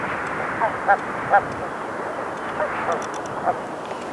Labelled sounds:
Barnacle Goose (Branta leucopsis)
- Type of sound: alarm call
- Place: Jökulsárlón, Iceland
- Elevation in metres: 0
- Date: 2018-08-08 06:00